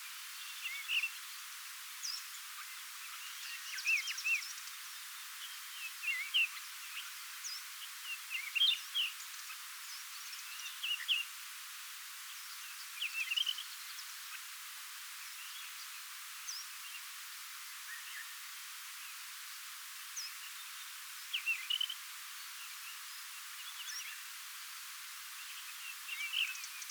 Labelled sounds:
Cape Robin-Chat (Cossypha caffra)